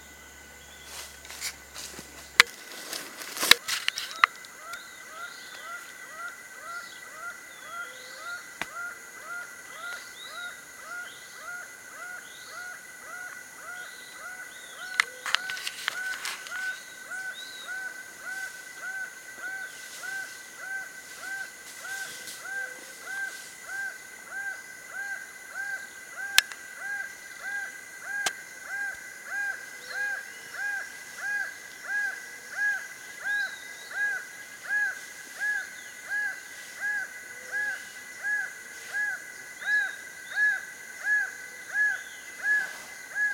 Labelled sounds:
Laughing Falcon (Herpetotheres cachinnans)
- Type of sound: song
- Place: Betulia, Santander, Colombia
- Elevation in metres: 160
- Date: 2016-02-24 07:30